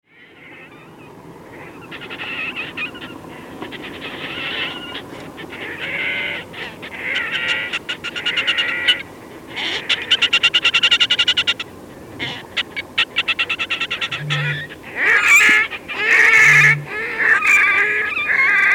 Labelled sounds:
Red-necked Grebe (Podiceps grisegena)
- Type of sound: song
- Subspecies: grisegena
- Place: Lille vildmose, Denmark
- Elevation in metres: 0
- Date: 2019-04-19 21:00
- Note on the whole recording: Pairs in courtship at nest-building. A peat bog area with a dense population of breeding Red-necked Grebes. Two DPA 4060, parabola and SD MixPre-3